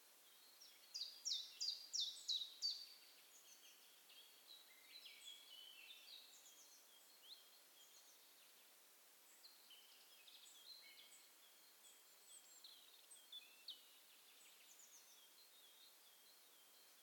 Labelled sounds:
Common Chiffchaff (Phylloscopus collybita)
- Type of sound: song